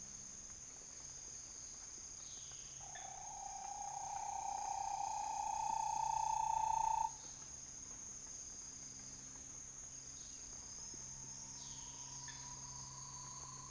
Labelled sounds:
Bahia Tapaculo (Eleoscytalopus psychopompus)
- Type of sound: song
- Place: Reserva Agua Boa, Ubaitaba, Bahia, Brazil
- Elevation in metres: 110
- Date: 2012-07-14 08:09